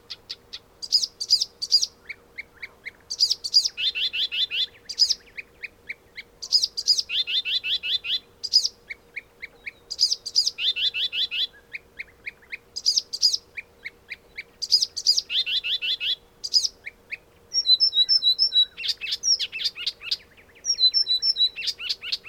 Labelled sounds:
Blyth's Reed Warbler (Acrocephalus dumetorum)
- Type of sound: song